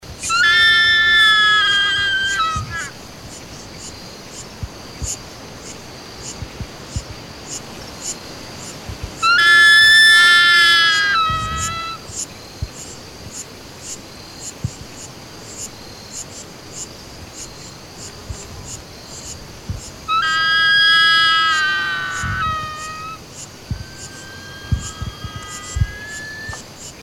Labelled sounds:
Chaco Eagle (Buteogallus coronatus)
- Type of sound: call
- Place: Patrocínio, Minas Gerais State, Brazil
- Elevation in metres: 800
- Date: 2007-03-09 10:00